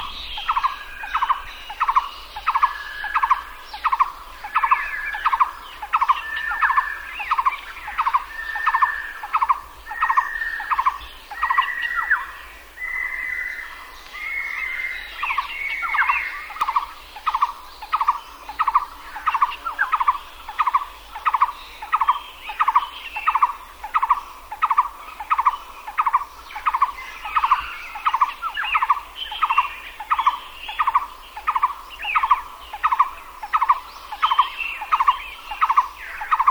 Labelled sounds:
Blue-throated Barbet (Psilopogon asiaticus)
- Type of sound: song
- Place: Corbett NP, Uttaranchal, India
- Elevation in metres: 600